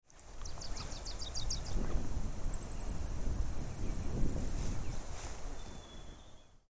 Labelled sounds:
Blackpoll Warbler (Setophaga striata)
- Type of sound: song
- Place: Denali, Alaska, United States
- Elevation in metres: 6200
- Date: 2008-06-08 10:00